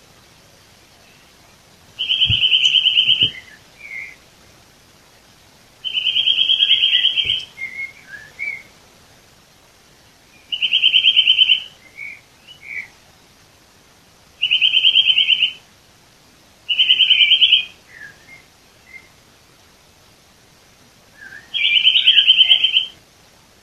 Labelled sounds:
Eurasian Nuthatch (Sitta europaea)
- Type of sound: song